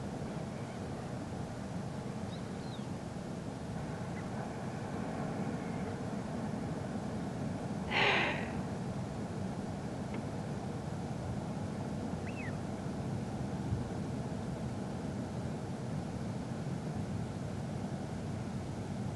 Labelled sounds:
Eurasian Wigeon (Mareca penelope)
- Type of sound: nocturnal flight call
- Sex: female
- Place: Ballyvoge, Cork, County Cork, Ireland
- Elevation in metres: 50
- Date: 2022-01-24 02:00